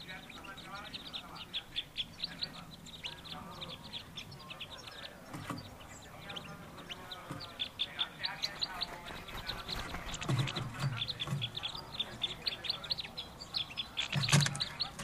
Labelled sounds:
European Goldfinch (Carduelis carduelis)